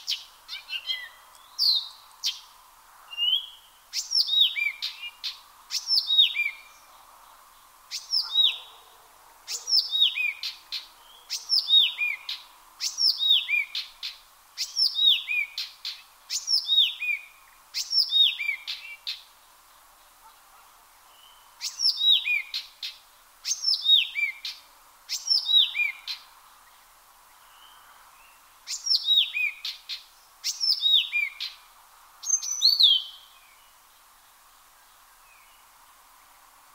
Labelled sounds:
Blyth's Reed Warbler (Acrocephalus dumetorum)